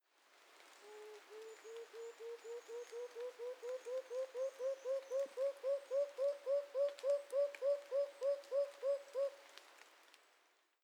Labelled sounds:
Black-throated Huet-huet (Pteroptochos tarnii)
- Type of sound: song
- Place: Parque Nacional Alerce Andino - Sendero a Lago Sargazo - RDLL, Chile
- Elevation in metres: 420
- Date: 2016-05-28 10:00